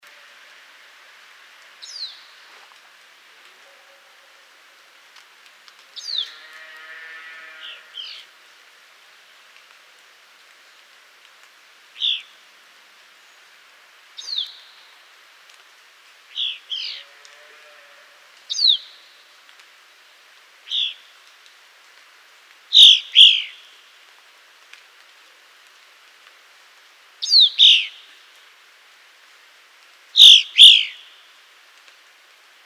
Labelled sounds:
Hooded Grosbeak (Hesperiphona abeillei)
- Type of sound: call, song
- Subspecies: pallida
- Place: Mesa de Arturo area, above Urique, Chihuahua, Mexico
- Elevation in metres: 2100
- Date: 2013-08-13 06:10
- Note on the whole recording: bit of guesswork on ID; 2nd of two recordings, the other XC337499 not as good